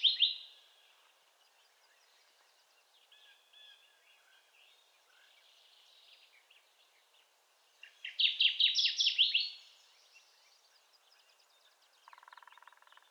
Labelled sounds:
Kirtland's Warbler (Setophaga kirtlandii)
- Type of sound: song